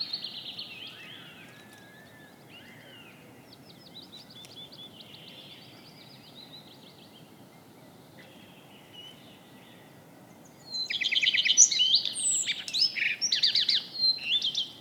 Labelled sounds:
Common Redstart (Phoenicurus phoenicurus)
- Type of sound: song